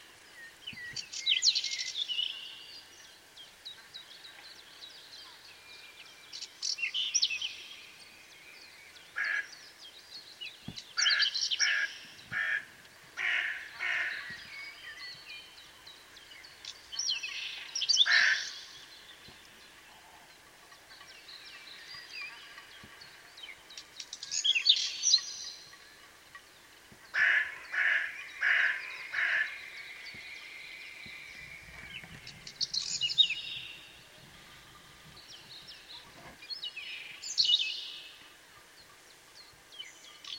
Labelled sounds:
Northern Wheatear (Oenanthe oenanthe)
- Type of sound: song
- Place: Norway GREIPSTAD, TROMSOE, Norway
- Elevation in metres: 75
- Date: 2012-06-02 07:00